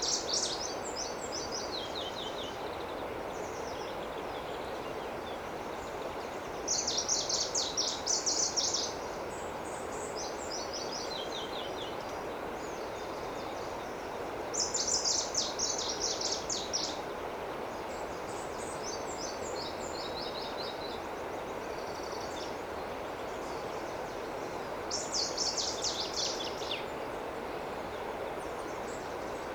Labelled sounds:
Green Warbler (Phylloscopus nitidus)